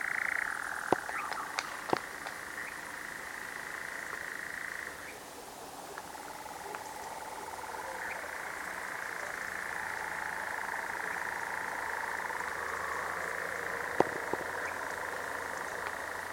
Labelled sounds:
European Nightjar (Caprimulgus europaeus)
- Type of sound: song
- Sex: male
- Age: adult
- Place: Sainte-Hélène, Morbihan, Bretagne, France
- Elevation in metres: 10
- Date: 2020-08-01 23:17
- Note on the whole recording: Audacity 2.4.1: High pass Filter 500Hz / 6dB. Landes Parade nuptiale